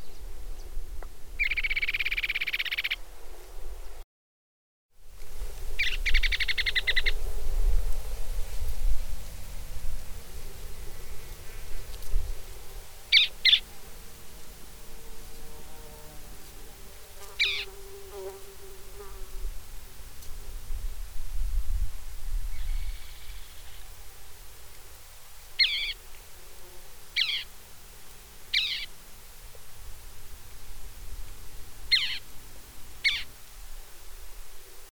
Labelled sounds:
Rusty-backed Antwren (Formicivora rufa)
- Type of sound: call